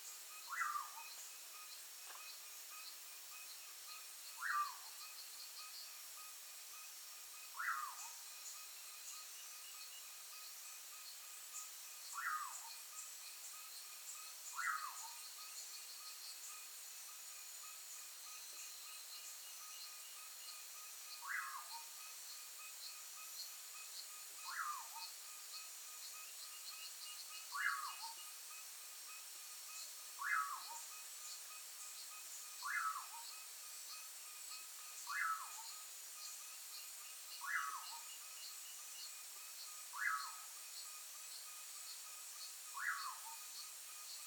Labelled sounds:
Pauraque (Nyctidromus albicollis)
- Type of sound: song